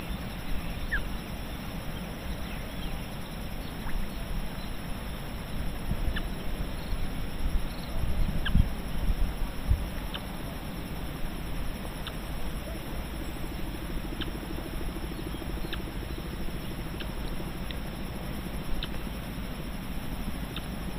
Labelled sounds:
Dot-winged Crake (Laterallus spiloptera)
- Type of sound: call
- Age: adult
- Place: Quitéria, Rio Grande, Rio Grande do Sul, Brazil
- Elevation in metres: 0
- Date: 2022-02-01 06:26